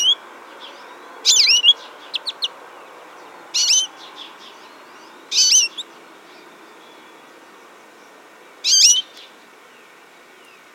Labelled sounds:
American Goldfinch (Spinus tristis)
- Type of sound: song